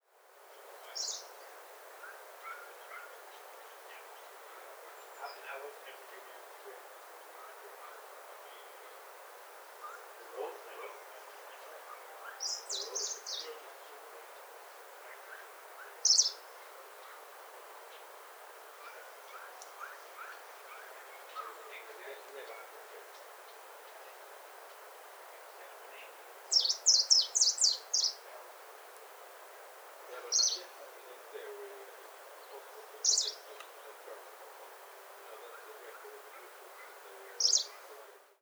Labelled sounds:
Green Warbler (Phylloscopus nitidus)
- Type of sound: call, song
- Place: Shuamta, Georgia
- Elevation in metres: 400
- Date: 2019-08-20 10:00